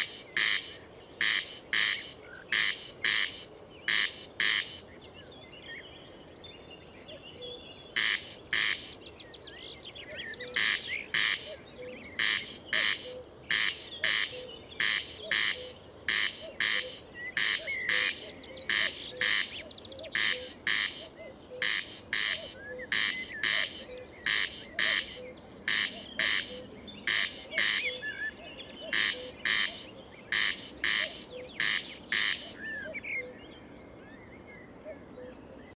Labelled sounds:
Corn Crake (Crex crex)
- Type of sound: song